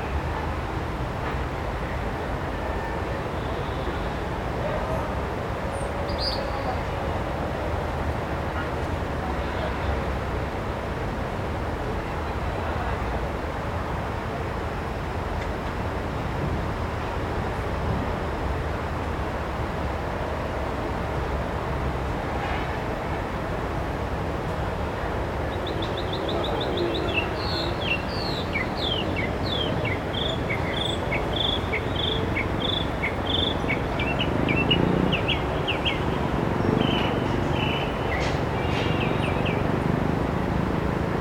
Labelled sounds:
Northern Mockingbird (Mimus polyglottos)
- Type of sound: song